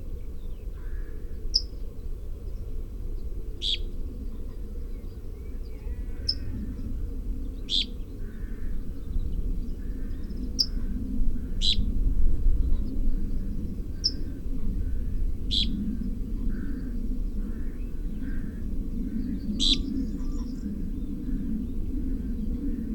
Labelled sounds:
Corn Bunting (Emberiza calandra)
- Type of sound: call